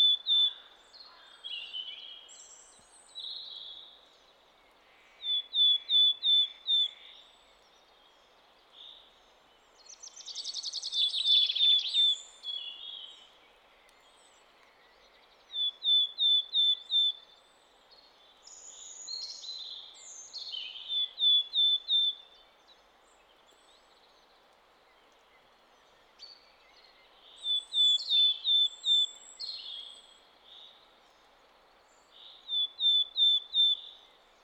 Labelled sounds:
Willow Tit (Poecile montanus)
- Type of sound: song